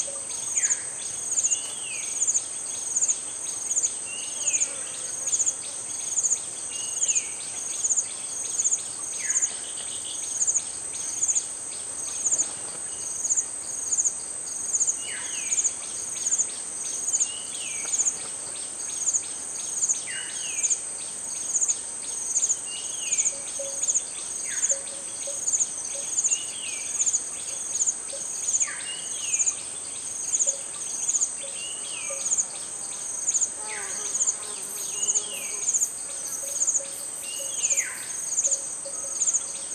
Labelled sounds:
Puff-throated Babbler (Pellorneum ruficeps)
- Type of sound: call